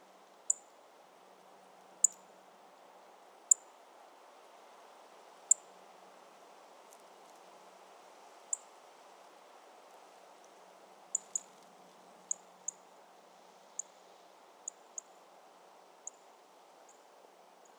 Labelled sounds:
Rustic Bunting (Emberiza rustica)
- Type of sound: call
- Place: Överrödå, Umeå, Västerbottens län, Sweden
- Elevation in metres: 280
- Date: 2018-08-20 08:00